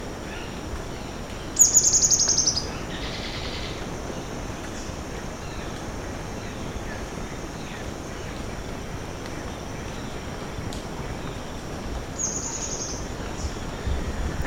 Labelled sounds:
Ornate Stipplethroat (Epinecrophylla ornata)
- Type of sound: song
- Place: Novo Repartimento, Pará, Brazil
- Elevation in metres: 120
- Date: 2018-01-20 06:30